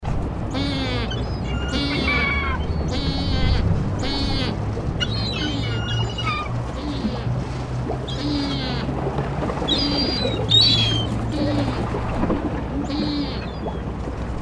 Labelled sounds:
Caspian Gull (Larus cachinnans)
- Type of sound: call
- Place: Rødvig havn, Denmark
- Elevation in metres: 0
- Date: 2009-10-31